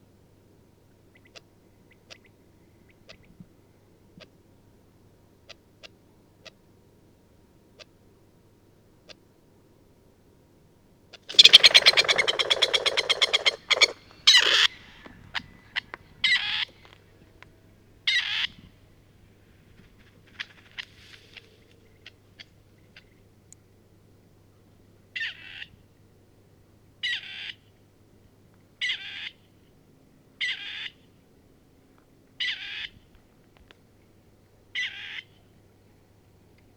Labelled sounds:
Grey Partridge (Perdix perdix)